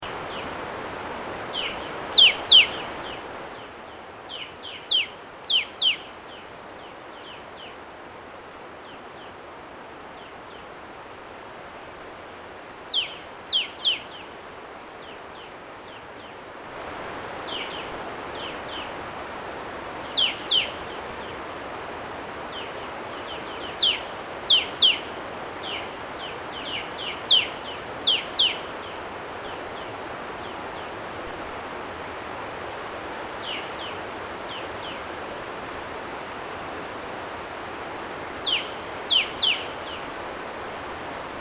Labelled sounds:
White-collared Jay (Cyanolyca viridicyanus)
- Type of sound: alarm call, call
- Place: El Jardin, Peru
- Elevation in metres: 2900
- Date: 2016-10-03 14:30